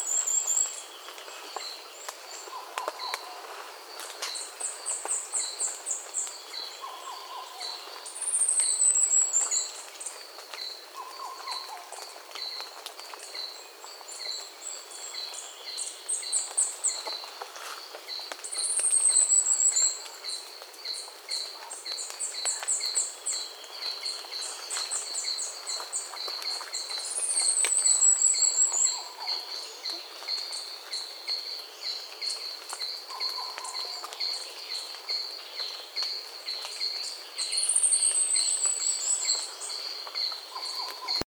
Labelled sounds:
Wedge-tailed Jery (Hartertula flavoviridis)
- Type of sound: song